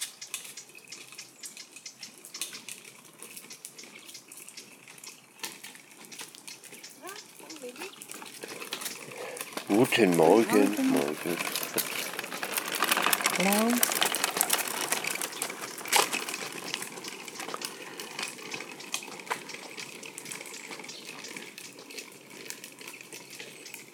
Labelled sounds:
Eurasian Blackcap (Sylvia atricapilla)
- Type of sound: call